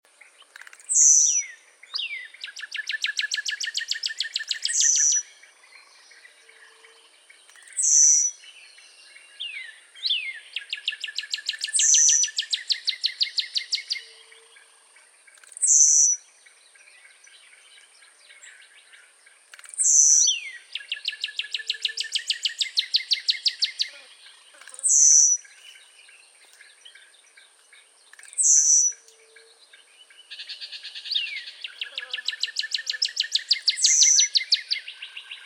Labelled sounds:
Blue-black Grassquit (Volatinia jacarina)
- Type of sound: song
- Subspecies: splendens
- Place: Las Cabras, Álamos, Sonora, Mexico
- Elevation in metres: 300
- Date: 2019-07-24 08:30